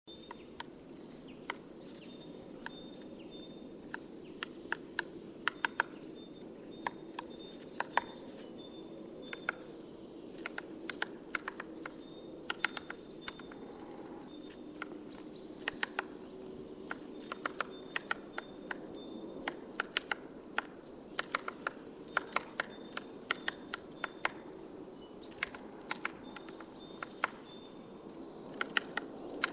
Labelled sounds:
White-backed Woodpecker (Dendrocopos leucotos)
- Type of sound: feeding
- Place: Sweden
- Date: 2011-03-30 09:01
- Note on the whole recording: Feeding female. Because of the species extremely vulnerable position in Sweden have no location specified